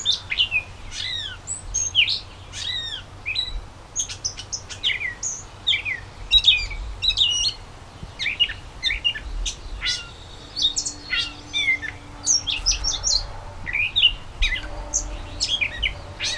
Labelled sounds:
Grey Catbird (Dumetella carolinensis)
- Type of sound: song